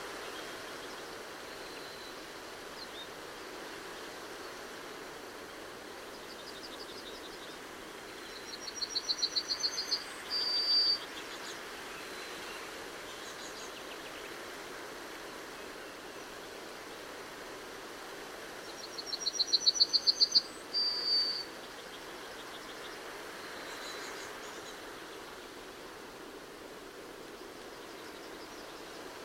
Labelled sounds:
Yellowhammer (Emberiza citrinella)
- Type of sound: song